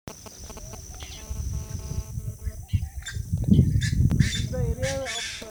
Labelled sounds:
Painted Francolin (Francolinus pictus)
- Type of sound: call
- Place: Yellur, Belgaum, Karnataka, India
- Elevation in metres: 750
- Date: 2014-12-10 08:30